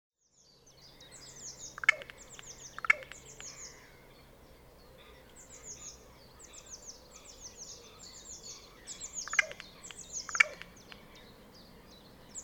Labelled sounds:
Carrion Crow (Corvus corone)
- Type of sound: song
- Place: Zonhoven, Limburg, Vlaanderen, Belgium
- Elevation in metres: 40
- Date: 2021-03-30 11:00
- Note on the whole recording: Bizarre song-like vocalizations of a single perched bird, flying away at end